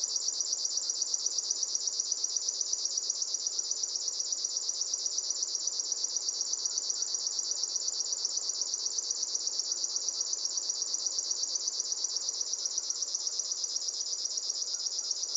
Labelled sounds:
River Warbler (Locustella fluviatilis)
- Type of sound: song